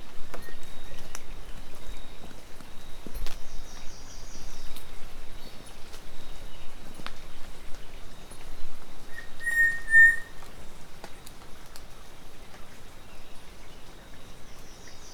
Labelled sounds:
Yellow-breasted Antpitta (Grallaria flavotincta)
- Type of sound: song